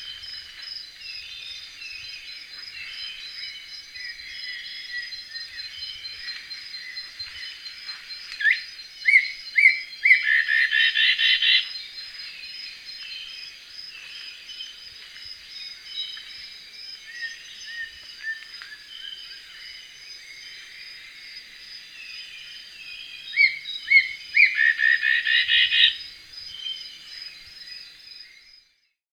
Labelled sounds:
Pearly Antshrike (Megastictus margaritatus)
- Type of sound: song